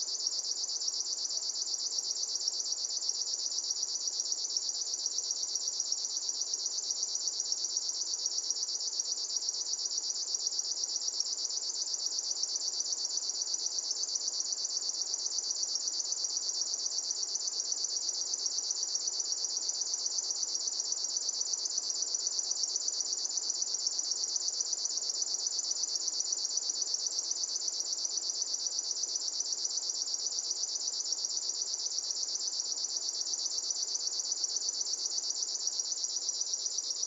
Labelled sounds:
River Warbler (Locustella fluviatilis)
- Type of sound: song